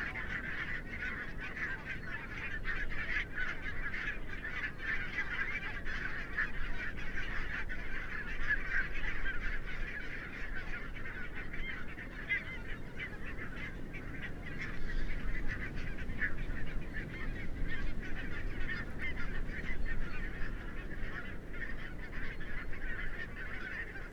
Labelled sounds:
Barnacle Goose (Branta leucopsis)